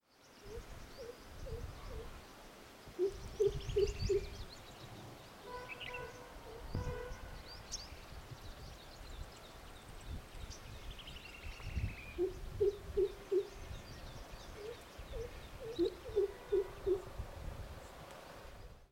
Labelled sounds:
Greater Coucal (Centropus sinensis)
- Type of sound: call
- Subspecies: parroti
- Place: Centre for Desert & Ocean (CEDO), India
- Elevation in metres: 110
- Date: 2020-02-07 11:30